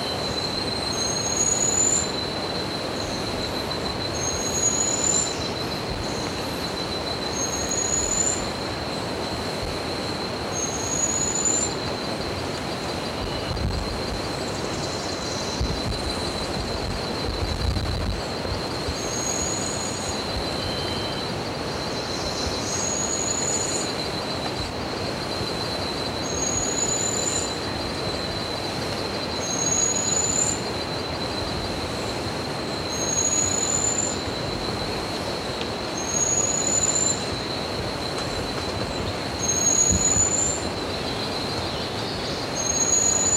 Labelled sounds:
Black-streaked Puffbird (Malacoptila fulvogularis)
- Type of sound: song